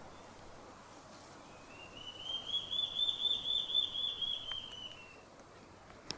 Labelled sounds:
Large-tailed Antshrike (Mackenziaena leachii)
- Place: Campos do Jordão, São Paulo, Brazil
- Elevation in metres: 1800
- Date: 2021-01-06 10:30